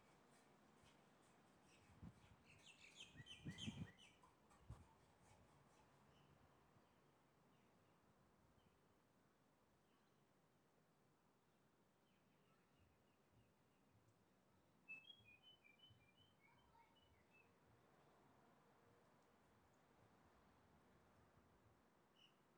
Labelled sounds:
Common Myna (Acridotheres tristis)
- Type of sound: song